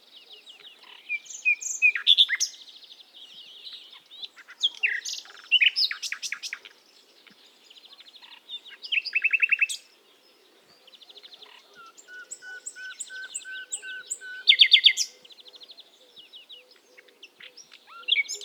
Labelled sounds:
Common Nightingale (Luscinia megarhynchos)
- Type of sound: song